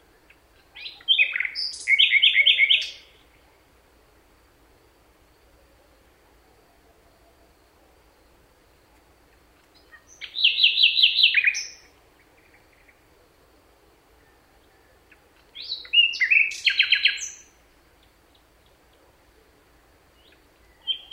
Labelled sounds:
Common Nightingale (Luscinia megarhynchos)
- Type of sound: song